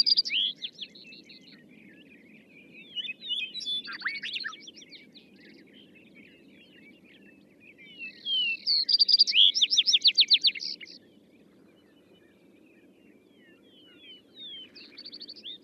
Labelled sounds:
Vesper Sparrow (Pooecetes gramineus)
- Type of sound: song